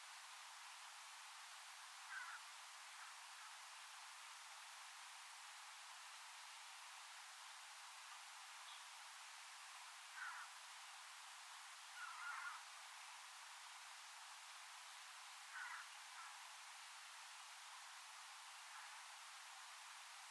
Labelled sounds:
Greater White-fronted Goose (Anser albifrons)
- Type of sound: flight call
- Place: Tombeek Kerkstraat (near Overijse), Vlaams-Brabant, Vlaanderen, Belgium
- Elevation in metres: 50
- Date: 2020-10-16 23:30